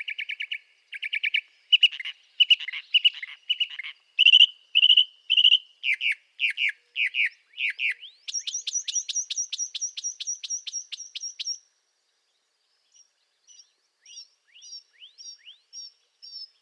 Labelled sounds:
Northern Mockingbird (Mimus polyglottos)